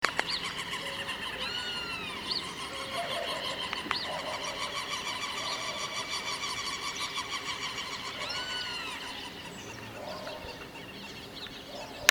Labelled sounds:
Southern Lapwing (Vanellus chilensis)
- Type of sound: alarm call
- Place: Iporá, State of Goiás, Brazil
- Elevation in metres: 600
- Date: 2019-11-21 8:25
- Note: In urban square with Erika C.S. Valadão (UEG/PPGAS Morrinhos) and Gabriela A.M. Franco